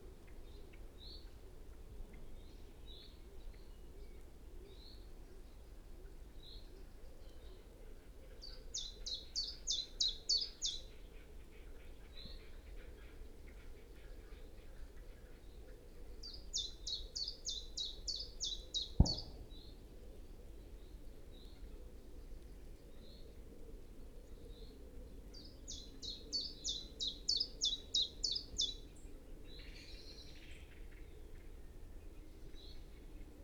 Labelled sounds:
Common Chiffchaff (Phylloscopus collybita)
- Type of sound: song